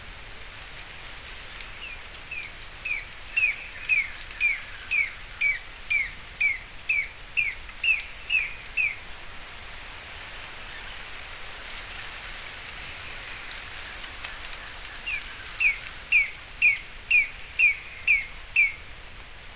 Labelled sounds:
Narrow-billed Antwren (Formicivora iheringi)
- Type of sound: song